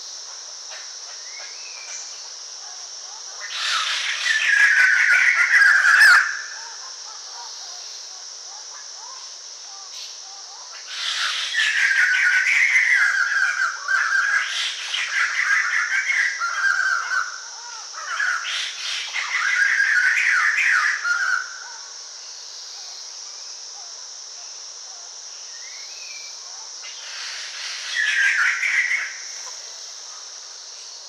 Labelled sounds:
White-crested Laughingthrush (Garrulax leucolophus)
- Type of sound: song